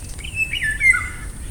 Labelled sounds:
Indian Golden Oriole (Oriolus kundoo)
- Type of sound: call
- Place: IIT Madras, Chennai, Tamil Nadu, India
- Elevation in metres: 10
- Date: 2015-09-27 08:00